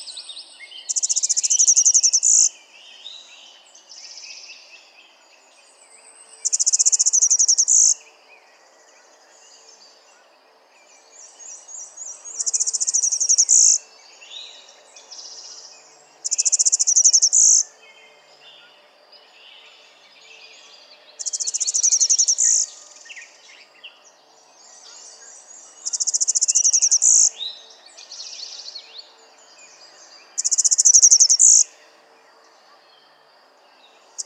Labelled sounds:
Blue-winged Warbler (Vermivora cyanoptera)
- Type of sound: song